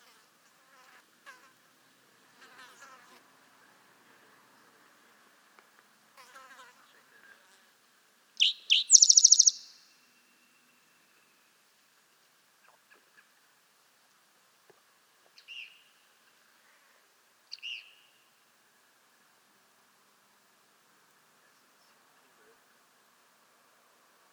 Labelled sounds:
Spotted Towhee (Pipilo maculatus)
- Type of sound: song